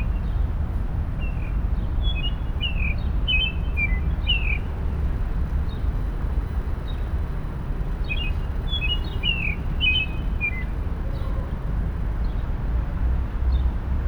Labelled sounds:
American Robin (Turdus migratorius)
- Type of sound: song